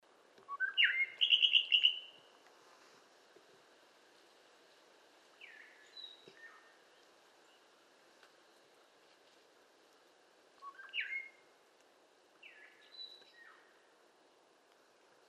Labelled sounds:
Blue Mockingbird (Melanotis caerulescens)
- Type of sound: call, song
- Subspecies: caerulescens
- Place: Arroyo Hondo, Km 260 on Carretera 16 west of Yécora, Sonora, Mexico
- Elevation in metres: 1600
- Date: 2018-05-16 19:19
- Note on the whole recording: individual no1 (of two recorded), 2nd recording (the other is XC446614); No 2 audible in the background; evening song; what I thought at first was a cricket, seems to be the bird, it tracking perfectly with the bird; not seen; came close after 4:40; locality known to us as El Aguajito